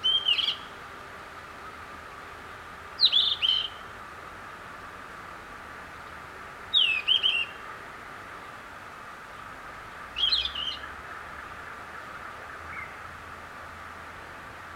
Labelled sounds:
Yellow-rumped Flycatcher (Ficedula zanthopygia)
- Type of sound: song